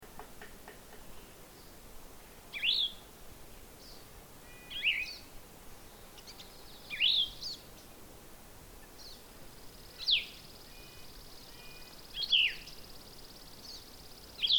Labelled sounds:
Plumbeous Vireo (Vireo plumbeus)
- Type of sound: song
- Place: Cibola National Forest (near Cedar Crest), Bernalillo County, New Mexico, United States
- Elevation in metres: 2200
- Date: 2017-04-18 10:08
- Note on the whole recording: Foraging in young Ponderosa and Rocky Mt. Juniper in a scrubby clearing on top of low ridge. Morning sunny, warm, no wind. Recorded on iPhone with Sennheiser 600MKE mic. Recording trimmed and volume boosted. No other editing